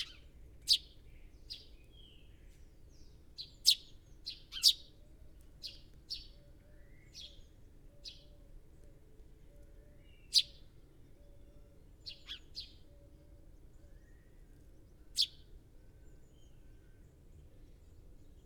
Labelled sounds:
Eurasian Tree Sparrow (Passer montanus)
- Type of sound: call